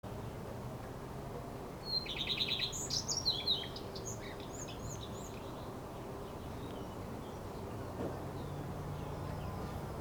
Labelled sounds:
Common Redstart (Phoenicurus phoenicurus)
- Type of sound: song
- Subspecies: phoenicurus
- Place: Viktoriya, gorod Cheboksary, Chuvashia, Russian Federation
- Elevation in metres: 120
- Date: 2019-06-02 16:00